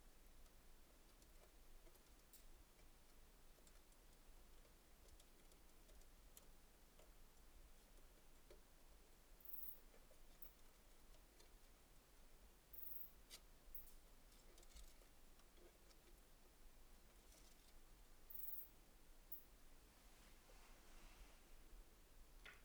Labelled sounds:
Ramme's Predatory Bush-cricket (Saga rammei)
- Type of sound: calling song